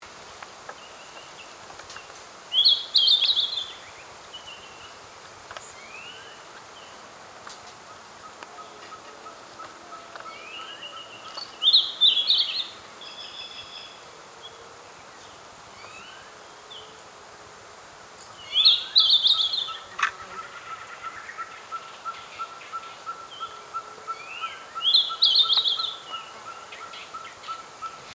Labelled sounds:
Blue Bunting (Cyanocompsa parellina)
- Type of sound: song
- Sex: male
- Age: adult
- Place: Uxmal, Santa Elena Municipality, Yucatan, Mexico
- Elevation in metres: 60
- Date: 2023-03-23 08:00
- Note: about 25m away in dry forest